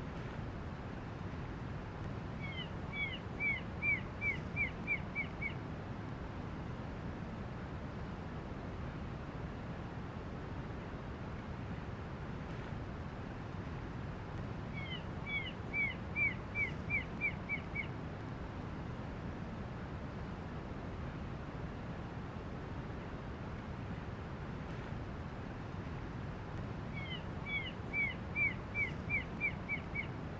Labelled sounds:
Rufous-capped Antshrike (Thamnophilus ruficapillus)
- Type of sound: song